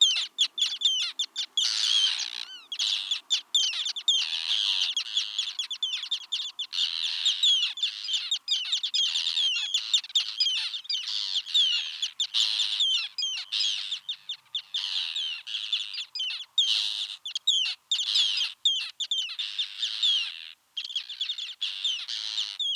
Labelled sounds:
Arctic Tern (Sterna paradisaea)
- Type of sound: flight call